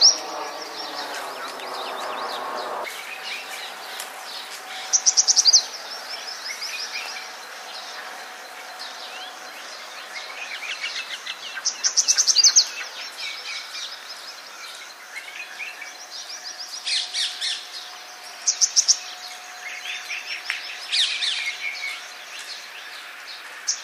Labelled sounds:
Purple Sunbird (Cinnyris asiaticus)
- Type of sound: song